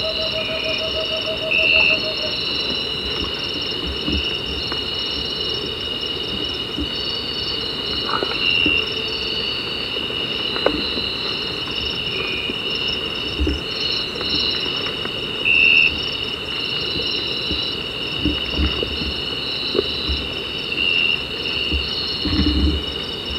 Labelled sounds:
Cinnamon Screech Owl (Megascops petersoni)
- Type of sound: song